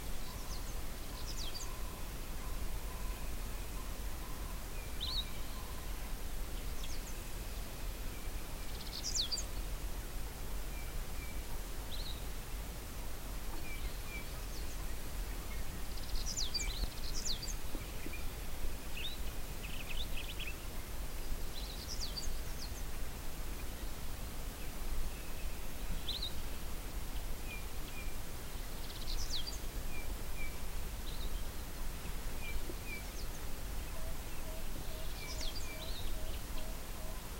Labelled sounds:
Cinnamon-breasted Bunting (Emberiza tahapisi)
- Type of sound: call
- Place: Graaff-Reinet, Western District, Eastern Cape, South Africa
- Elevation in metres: 950
- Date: 2017-04-15 16:30